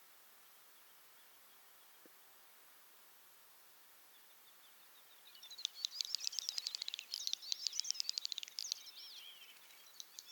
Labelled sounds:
Great Snipe (Gallinago media)
- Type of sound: song